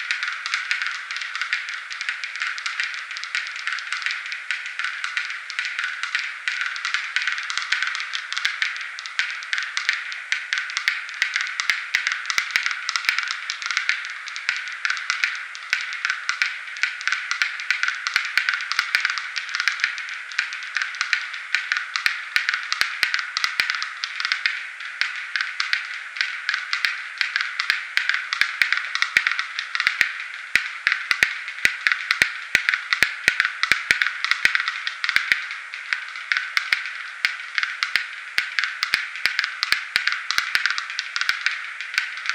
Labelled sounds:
Black-billed Capercaillie (Tetrao urogalloides)